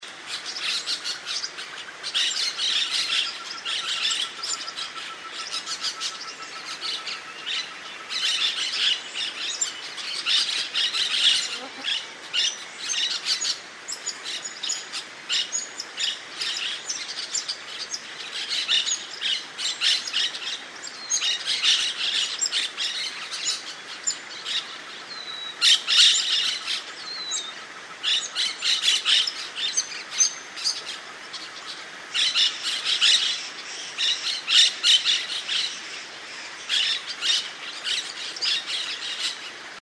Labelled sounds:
Grey-cheeked Parakeet (Brotogeris pyrrhoptera)
- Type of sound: song
- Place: Carretera Limón - La Victoria, Macará, Loja, Ecuador
- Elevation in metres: 550
- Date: 2011-11-19 08:30